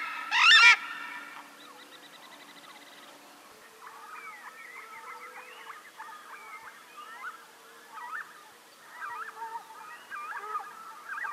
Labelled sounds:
Southern Screamer (Chauna torquata)
- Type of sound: duet